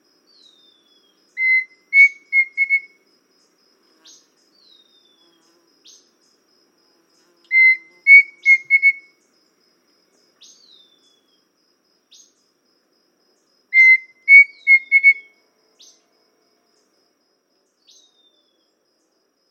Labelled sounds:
Pavonine Cuckoo (Dromococcyx pavoninus)
- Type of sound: song
- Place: RNA Arrierito Antioqueño, Anorí, Antioquia, Colombia
- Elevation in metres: 1800
- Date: 2017-01-04 14:30